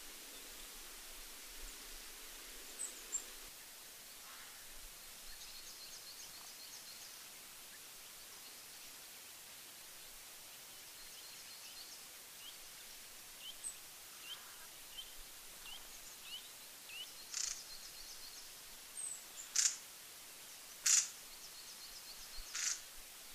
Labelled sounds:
Mistle Thrush (Turdus viscivorus)